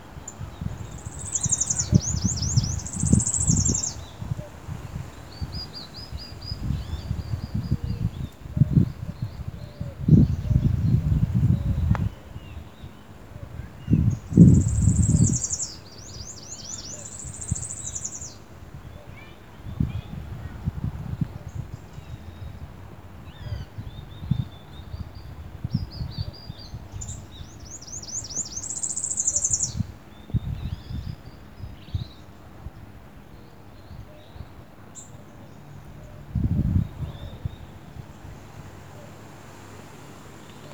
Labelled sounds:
Tropical Parula (Setophaga pitiayumi)
- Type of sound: song